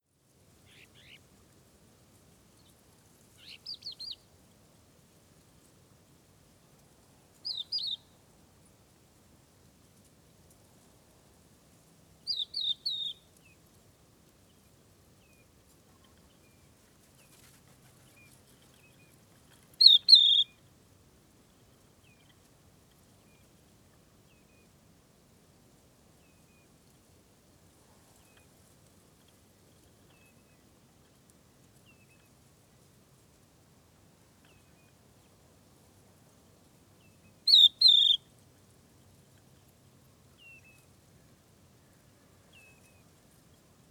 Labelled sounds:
Crested Lark (Galerida cristata)
- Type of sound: call, flight call
- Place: Göksu deltası, Silifke, Mersin, Turkey
- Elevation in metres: 0
- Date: 2020-12-22 11:00